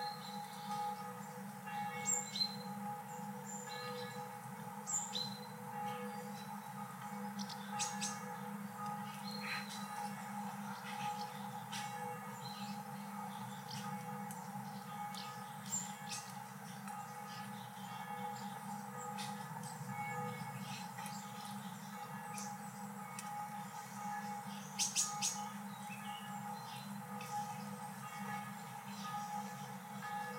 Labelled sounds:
Great Tit (Parus major)